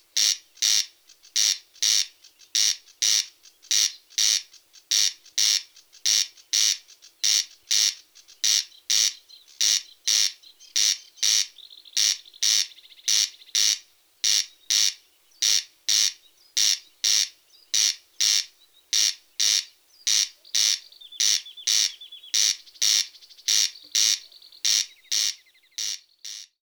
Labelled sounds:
Corn Crake (Crex crex)
- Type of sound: song